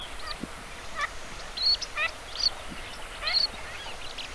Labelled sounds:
Least Sandpiper (Calidris minutilla)
- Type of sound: call
- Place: Teotitlan, Oaxaca, Mexico
- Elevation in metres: 1500
- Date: 2001-03-21 10:30
- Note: ID certainty 100%. (Archiv. tape 126 side A track 10 seq. A)